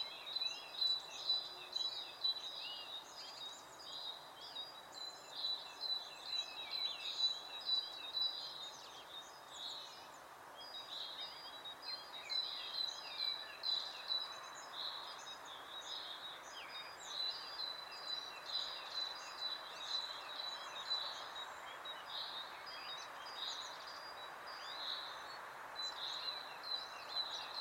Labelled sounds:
Great Tit (Parus major)